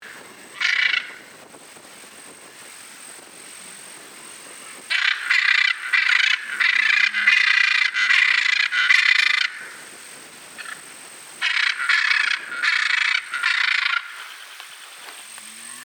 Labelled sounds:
Hyacinth Macaw (Anodorhynchus hyacinthinus)
- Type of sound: call
- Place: Poconé, Mato Grosso, Brazil
- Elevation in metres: 120
- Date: 2017-08-20 16:00
- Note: Pair feeding on palms in open woodland/cow pasture, about 100ft away